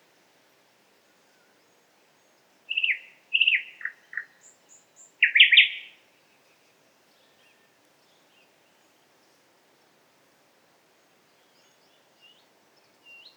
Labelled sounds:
Thrush Nightingale (Luscinia luscinia)
- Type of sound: song